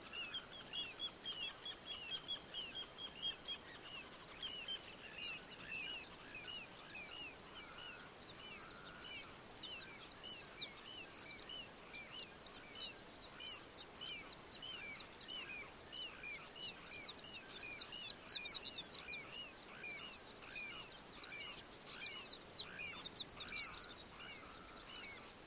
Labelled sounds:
Little Ringed Plover (Charadrius dubius)
- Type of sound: call